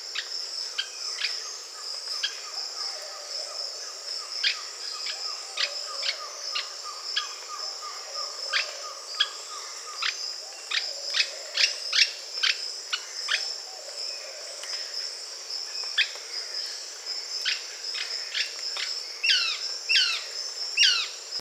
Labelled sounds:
Ochre-bellied Flycatcher (Mionectes oleagineus)
- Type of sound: song